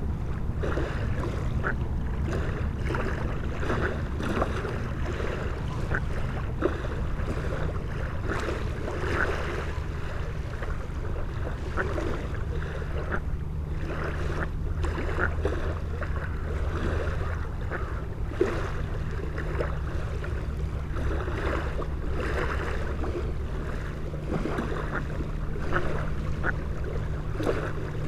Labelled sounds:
Common Merganser (Mergus merganser)
- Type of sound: call